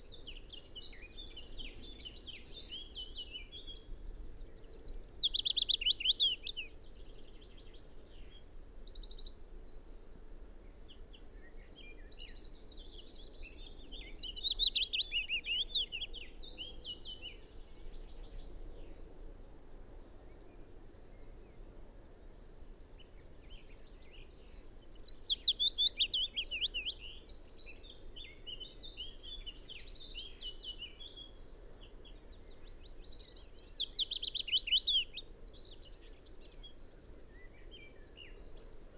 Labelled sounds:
Willow Warbler (Phylloscopus trochilus)
- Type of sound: song